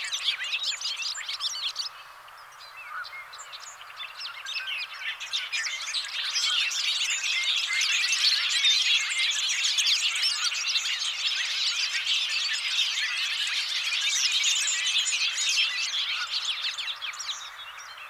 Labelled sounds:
Bobolink (Dolichonyx oryzivorus)
- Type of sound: song